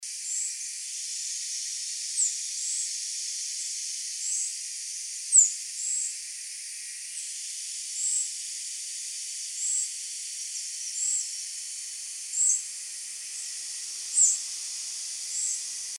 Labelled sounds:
Scaly Thrush (Zoothera dauma)
- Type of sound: call
- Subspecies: horsfieldi
- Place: Mt Ijen access road, Kabupaten Banyuwangi, Jawa Timur, Indonesia
- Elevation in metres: 1500
- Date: 2019-02-21 08:51